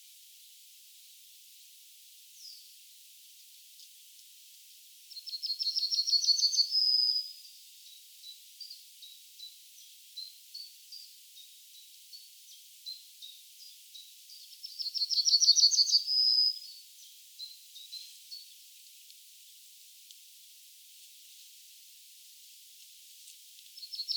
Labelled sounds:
Yellowhammer (Emberiza citrinella)
- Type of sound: song